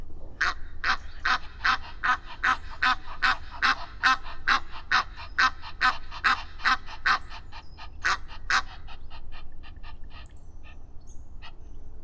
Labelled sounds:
Egyptian Goose (Alopochen aegyptiaca)
- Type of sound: call
- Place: Ile du rohrschollen - nord-est (near Strasbourg), Bas-Rhin, Grand Est, France
- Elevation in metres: 140
- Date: 2023-10-22 09:47